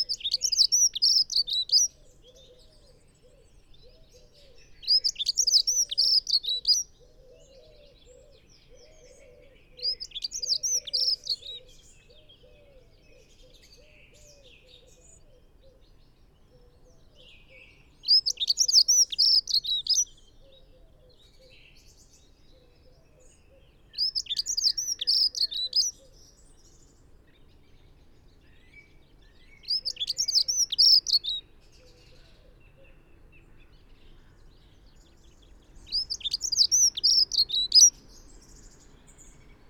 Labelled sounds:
Dunnock (Prunella modularis)
- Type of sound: song